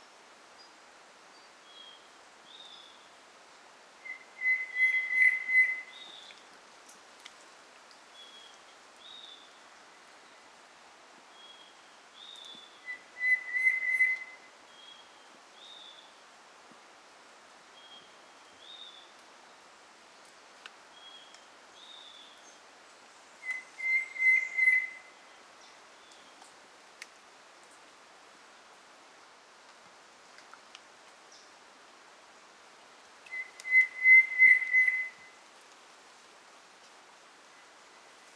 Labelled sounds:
Black Pitohui (Melanorectes nigrescens)
- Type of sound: call